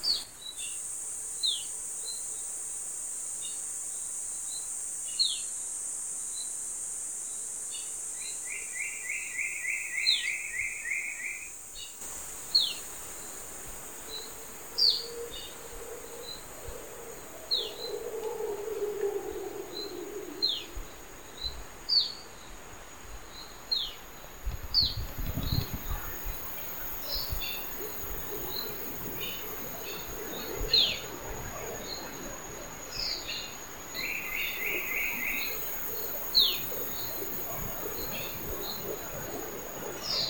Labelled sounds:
Dot-winged Antwren (Microrhopias quixensis)
- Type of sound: call